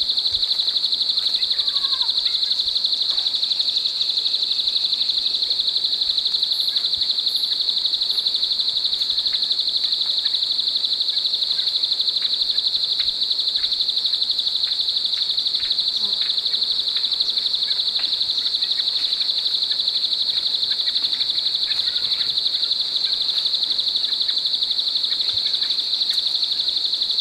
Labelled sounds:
Tanzanian Illadopsis (Illadopsis distans)
- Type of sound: call